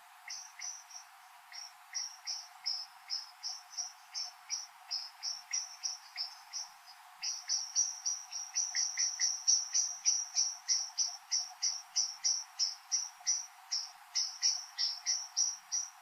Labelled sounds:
Common Blackbird (Turdus merula)
- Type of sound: call